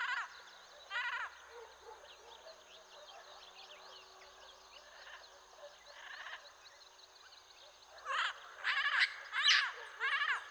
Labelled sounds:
Yellow-headed Amazon (Amazona oratrix)